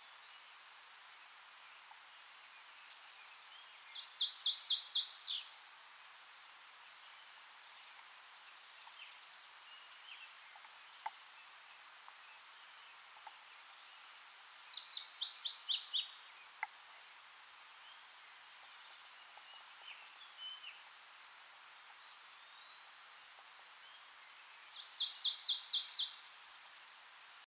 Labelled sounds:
Indigo Bunting (Passerina cyanea)
- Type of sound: song